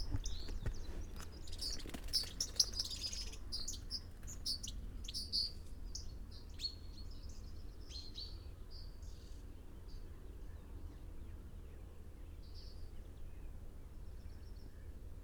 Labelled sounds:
Yellowhammer (Emberiza citrinella)
- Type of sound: alarm call, call, flight call
- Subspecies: citrinella
- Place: Ryedale District, (near Helperthorpe), North Yorkshire, England, United Kingdom
- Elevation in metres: 90
- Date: 2020-03-09 06:03